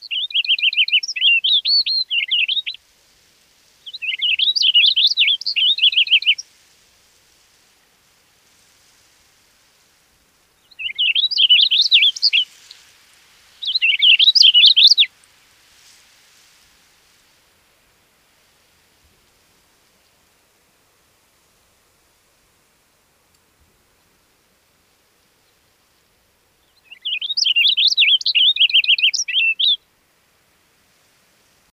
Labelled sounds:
Purple Finch (Haemorhous purpureus)
- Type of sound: song